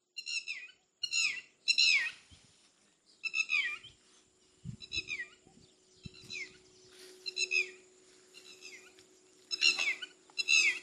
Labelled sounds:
Red-wattled Lapwing (Vanellus indicus)
- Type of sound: alarm call, flight call, song
- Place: FULGAON, JALGAON, MAHARASHTRA, India
- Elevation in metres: 200
- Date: 2016-08-11